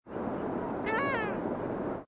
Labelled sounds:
Yellow-legged Gull (Larus michahellis)
- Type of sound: call
- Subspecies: atlantis
- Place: Montaña Clara, Lanzarote, Las Palmas, Canary Islands, Spain
- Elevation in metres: 200
- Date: 2020-01-30 07:00